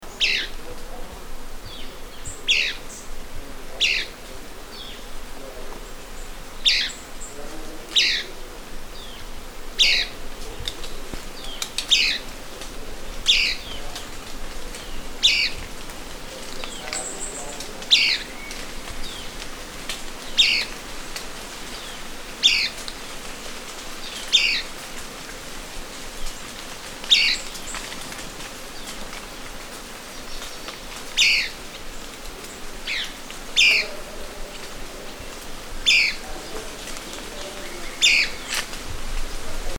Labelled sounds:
Belted Flycatcher (Xenotriccus callizonus)
- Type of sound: song
- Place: Cañon del Sumidero, Chiapas, Mexico
- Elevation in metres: 1200
- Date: 2015-03-21 09:38